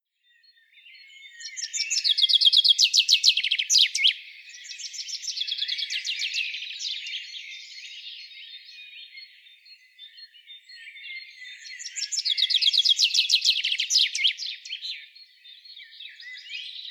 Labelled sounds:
Common Chaffinch (Fringilla coelebs)
- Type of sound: song
- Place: Essen-Werden, Ruhrgebiet, Nordrhein-Westfalen, Germany
- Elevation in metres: 90
- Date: 2017-05-14 05:19